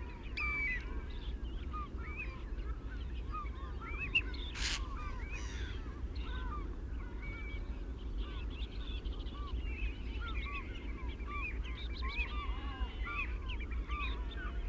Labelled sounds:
Black-headed Gull (Chroicocephalus ridibundus)
- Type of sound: call